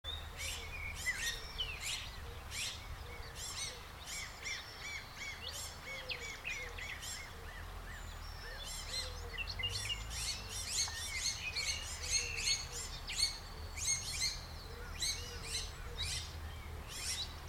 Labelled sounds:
Iberian Magpie (Cyanopica cooki)
- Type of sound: call
- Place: río jándula, sierra de andújar, jaén, andalucía, Spain
- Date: 2017-04-19